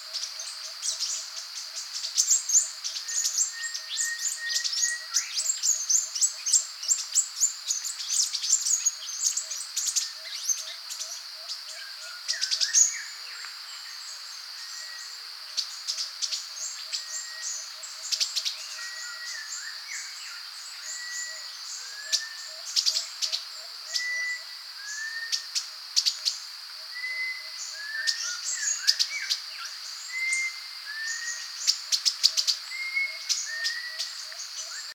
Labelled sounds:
Magnificent Sunbird (Aethopyga magnifica)
- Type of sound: call